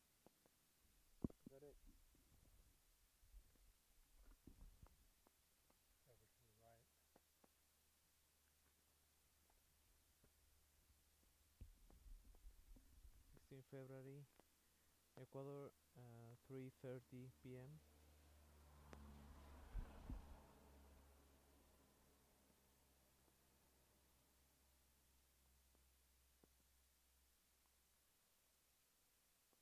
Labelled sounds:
White-winged Brushfinch (Atlapetes leucopterus)
- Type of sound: song